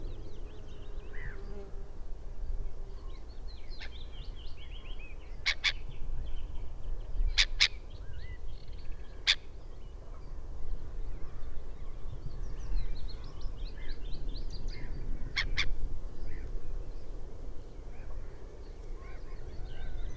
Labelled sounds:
Black-headed Gull (Chroicocephalus ridibundus)
- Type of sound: alarm call
- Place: Ireland (near Glen Lower), Offaly, County Offaly, Ireland
- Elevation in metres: 60
- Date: 2021-05-22 14:00